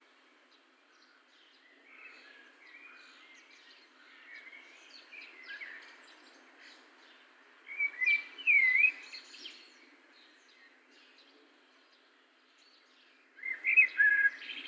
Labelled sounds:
Common Blackbird (Turdus merula)
- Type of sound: call, song
- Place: Bobingen / Schwettinger -in Bayern, Germany
- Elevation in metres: 516
- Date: 2021-05-13